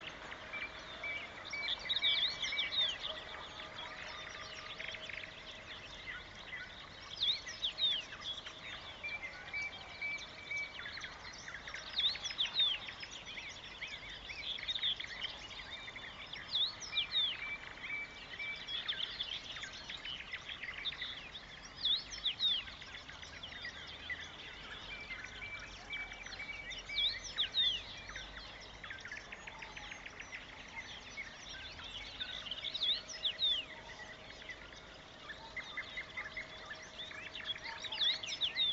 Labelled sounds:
Common Rosefinch (Carpodacus erythrinus)
- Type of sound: song
- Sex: male
- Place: Novocheboksarsk, gorod Novocheboksarsk, Chuvashia, Russian Federation
- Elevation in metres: 80
- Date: 2013-05-17 05:30